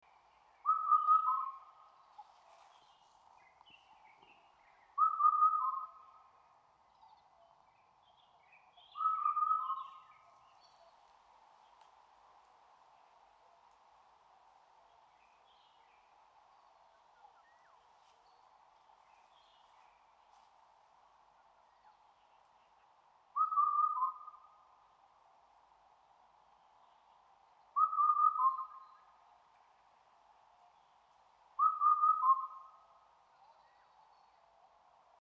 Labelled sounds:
Indian Cuckoo (Cuculus micropterus)
- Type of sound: song
- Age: adult
- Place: Shanghai, Shanghai Shi, Haiwan Forest Park, China
- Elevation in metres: 0
- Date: 2021-05-30 08:40